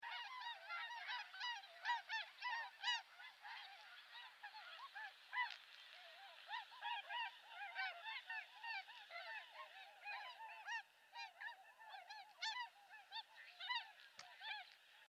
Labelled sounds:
Tundra Swan (Cygnus columbianus)
- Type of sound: flight call
- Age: adult
- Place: Dongtan Nature Reserve, Chongming Island, Shanghai, China
- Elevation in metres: 0
- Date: 2019-02-22 09:45